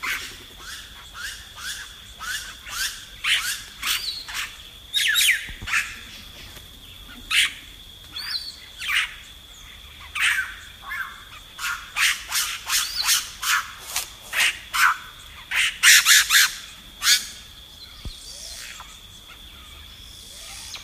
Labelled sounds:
Red-rumped Cacique (Cacicus haemorrhous)
- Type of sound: call